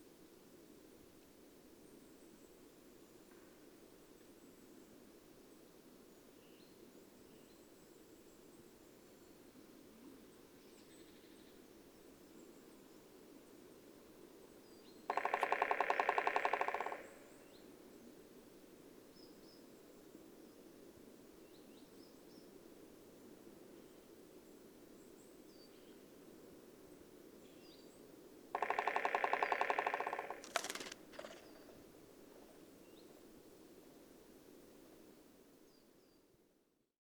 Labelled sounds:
Eurasian Three-toed Woodpecker (Picoides tridactylus)
- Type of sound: drumming